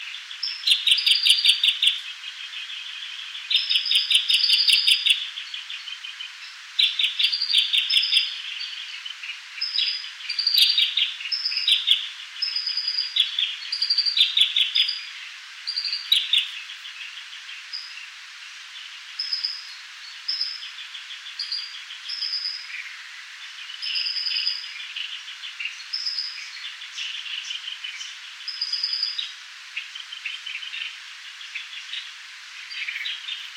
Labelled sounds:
Bar-throated Apalis (Apalis thoracica)
- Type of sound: Female dry-rattle, song
- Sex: female, male
- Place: Mullers Mountain Lodge, Lushoto, Tanga Region, Tanzania
- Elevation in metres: 1600
- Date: 2018-12-17 07:30
- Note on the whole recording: Zoom H5 Telinga MKII in secondary growth forest. Thanks to Jacques Girard for solving the mystery!